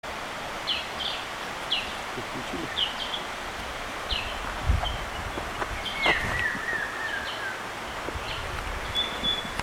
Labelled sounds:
Stork-billed Kingfisher (Pelargopsis capensis)
- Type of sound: song
- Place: Tambon Nong Phlap, Amphoe Hua Hin, Chang Wat Prachuap Khiri Khan, Thailand
- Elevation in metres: 150
- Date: 2016-01-27 10:00